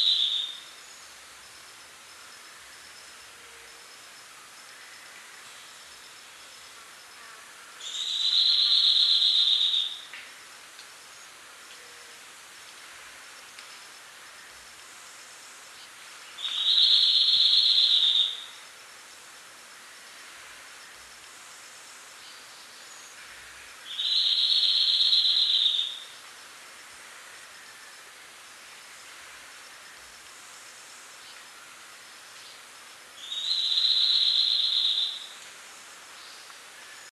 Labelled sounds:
Scalloped Antbird (Myrmoderus ruficauda)